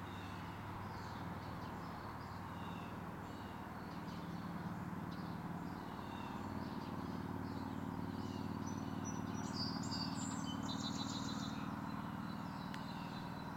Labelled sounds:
Song Sparrow (Melospiza melodia)
- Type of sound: song